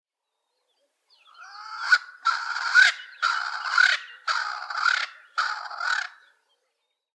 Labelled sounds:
Swainson's Spurfowl (Pternistis swainsonii)
- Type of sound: call
- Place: JB Marks Local Municipality (near Buffelsvallei), Southern DC, North West, South Africa
- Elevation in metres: 1500
- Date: 2022-03-27 05:30